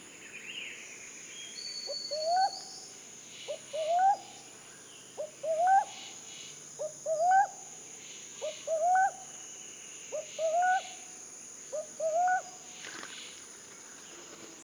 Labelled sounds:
Brown Cuckoo-Dove (Macropygia phasianella)
- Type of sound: song